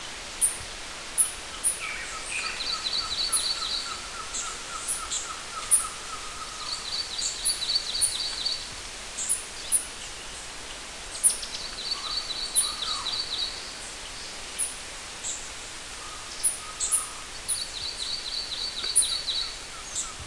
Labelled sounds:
Rufous-crowned Greenlet (Hylophilus poicilotis)
- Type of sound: song
- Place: Intervales National Park, Sao Paulo, Brazil
- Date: 2004-08-06 08:15
- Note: ID certainty 100%. (Archiv. tape 331 side B track 39 seq. A)